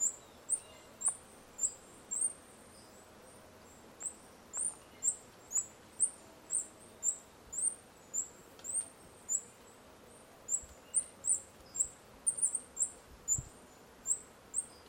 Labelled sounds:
Grey-chinned Hermit (Phaethornis griseogularis)
- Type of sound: song